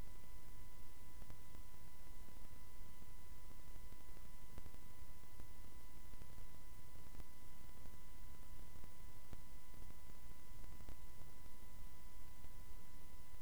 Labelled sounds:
Chorthippus binotatus
- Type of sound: calling song